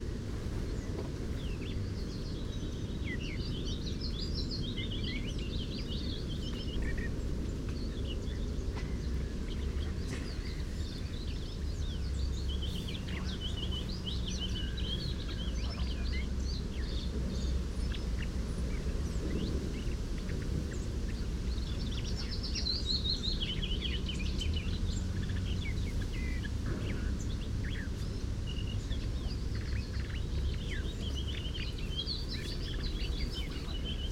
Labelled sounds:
Rufous-tailed Scrub Robin (Cercotrichas galactotes)
- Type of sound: subsong
- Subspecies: syriaca
- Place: Årnestangen, Rælingen, Akershus, Norway
- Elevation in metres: 100
- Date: 2020-06-11 14:48